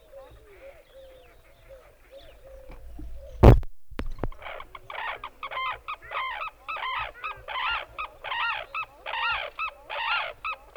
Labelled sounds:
Sarus Crane (Antigone antigone)
- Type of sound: call
- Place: Bharatpur, Rajasthan, India
- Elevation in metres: 180